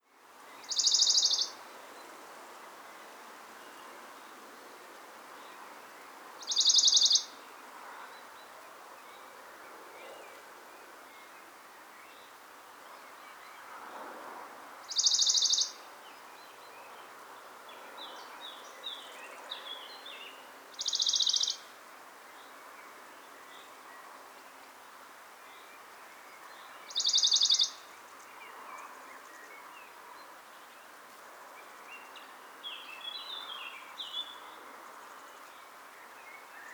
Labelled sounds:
Western Bonelli's Warbler (Phylloscopus bonelli)
- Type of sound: song
- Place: Saint-Vallier-de-Thiey, Alpes-Maritimes, Provence-Alpes-Côte d'Azur, France
- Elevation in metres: 650
- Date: 2016-05-26 18:25